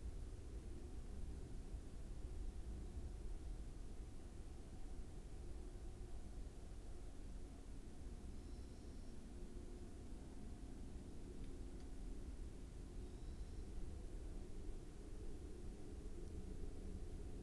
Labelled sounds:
Little Owl (Athene noctua)
- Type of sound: call